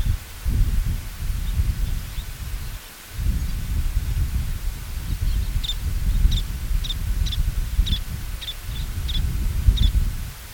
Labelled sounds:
Least Tern (Sternula antillarum)
- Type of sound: song